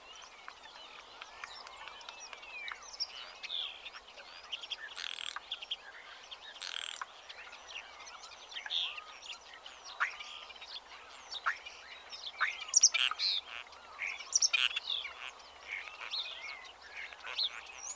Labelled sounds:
Spotless Starling (Sturnus unicolor)
- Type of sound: song